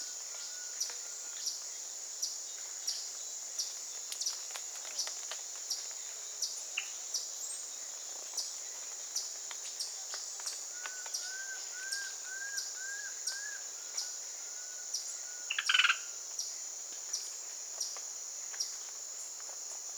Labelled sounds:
Rusty-fronted Tody-Flycatcher (Poecilotriccus latirostris)
- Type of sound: call